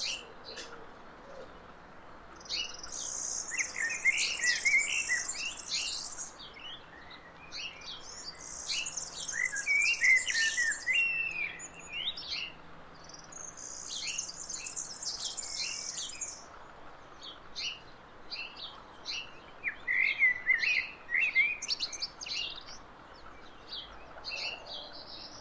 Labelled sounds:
Common Blackbird (Turdus merula)
- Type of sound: song